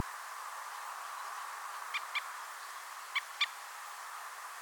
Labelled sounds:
Common Moorhen (Gallinula chloropus)
- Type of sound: flight call
- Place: Maarn, Utrechtse Heuvelrug, Utrecht, Netherlands
- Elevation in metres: 10
- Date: 2018-07-13 02:30
- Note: recorder runs all night to record passing migrants